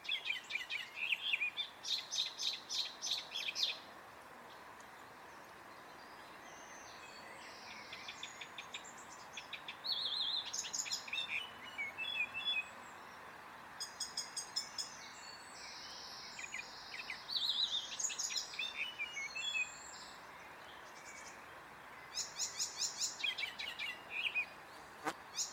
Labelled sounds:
Icterine Warbler (Hippolais icterina)
- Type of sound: song